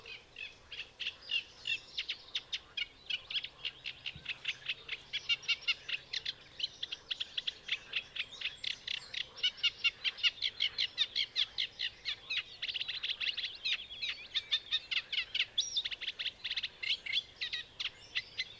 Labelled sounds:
Eurasian Reed Warbler (Acrocephalus scirpaceus)
- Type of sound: song
- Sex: male
- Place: Hensies, Hainaut, Wallonie, Belgium
- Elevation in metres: 20
- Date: 2020-05-09 10:00
- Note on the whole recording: A bit windy. Mixpre 3 + Telinga